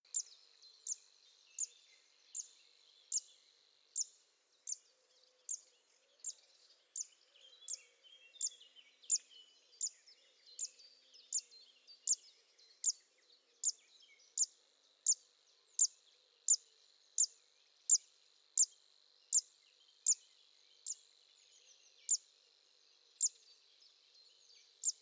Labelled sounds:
Zitting Cisticola (Cisticola juncidis)
- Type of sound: song
- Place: Gif-sur-Yvette, Essonne, Île-de-France, France
- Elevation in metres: 70
- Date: 2020-06-20 05:00